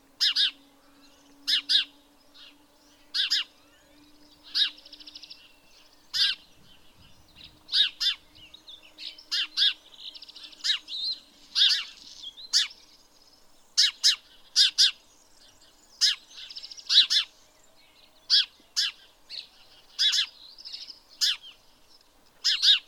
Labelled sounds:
House Sparrow (Passer domesticus)